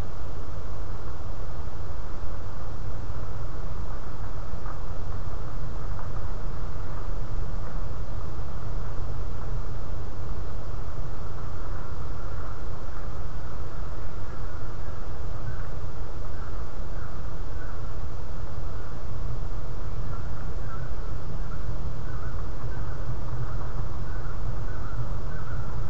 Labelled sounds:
Black Tinamou (Tinamus osgoodi)
- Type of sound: song